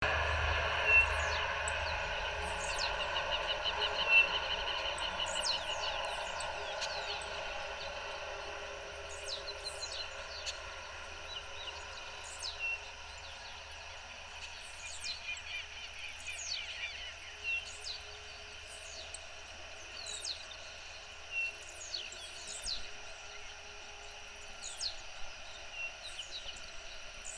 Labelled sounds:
White-bellied Nothura (Nothura boraquira)
- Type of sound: call
- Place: Montanha, Espírito Santo, Brazil
- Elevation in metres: 190
- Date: 2018-03-08 07:00